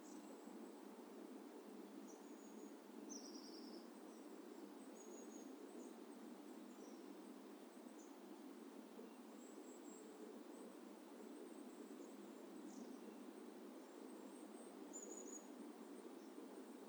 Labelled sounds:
Long-tailed Tit (Aegithalos caudatus)